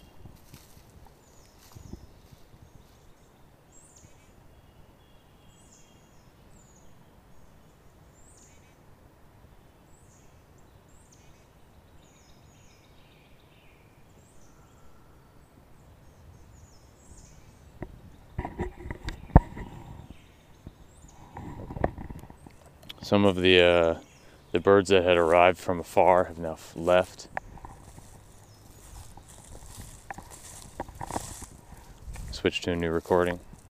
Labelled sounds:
Tufted Titmouse (Baeolophus bicolor)
- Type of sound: call